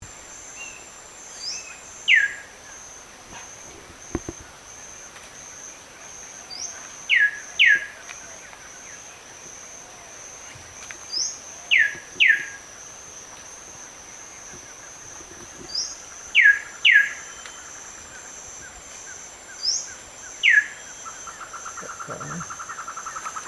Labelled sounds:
Buff-breasted Wren (Cantorchilus leucotis)
- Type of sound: call
- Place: Rio Teles Pires. Ilha Ariosto, Brazil
- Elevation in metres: 240
- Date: 2018-10-13 07:30